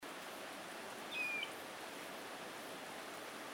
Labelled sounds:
European Golden Plover (Pluvialis apricaria)
- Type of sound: nocturnal flight call
- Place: Krynica Morska, nowodworski, Pomorskie, Poland
- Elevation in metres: 0
- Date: 2021-09-16 04:00
- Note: species recorded at night at sea lagoon reedbed edge